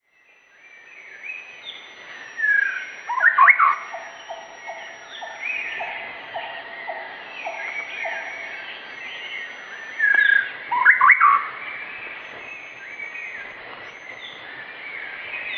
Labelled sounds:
White-rumped Shama (Copsychus malabaricus)
- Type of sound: song
- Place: Thailand Main road from HQ, Sri Phang Nga National Park, Thailand
- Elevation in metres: 50
- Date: 2014-05-14 10:00
- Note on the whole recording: This recording is currently restricted. Explain this. Seems to be imitating Abbott's Babblers in background